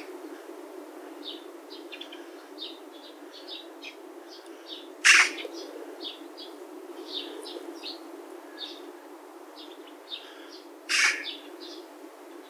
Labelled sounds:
Eurasian Magpie (Pica pica)
- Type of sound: call